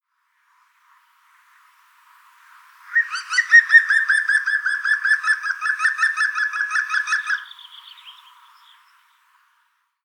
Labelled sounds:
European Green Woodpecker (Picus viridis)
- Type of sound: song
- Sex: male
- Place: Levanger, Nord-Trøndelag, Norway
- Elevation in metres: 60
- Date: 2015-04-24 11:00